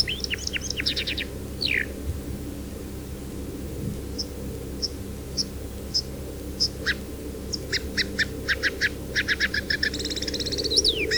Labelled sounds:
Marsh Warbler (Acrocephalus palustris)